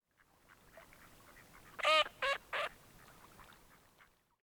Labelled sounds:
Eurasian Teal (Anas crecca)
- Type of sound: call
- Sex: female
- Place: Gmina Krzywiń (near Krzywiń), Powiat kościański, Wielkopolskie, Poland
- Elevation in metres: 70
- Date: 2021-08-12 00:29